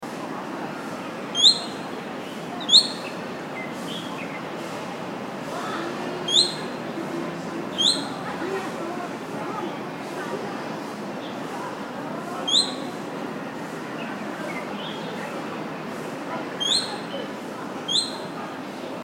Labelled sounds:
Crested Goshawk (Accipiter trivirgatus)
- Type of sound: call
- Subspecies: formosae
- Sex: female
- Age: adult
- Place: Shilin District, Taipei City, Taiwan
- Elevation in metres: 5
- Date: 2014-05-23 09:55